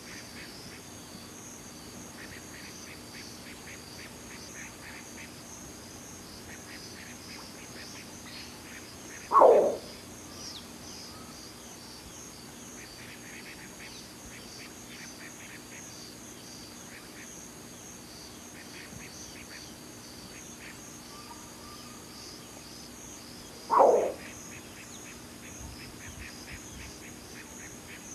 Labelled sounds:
Striated Heron (Butorides striata)
- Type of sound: song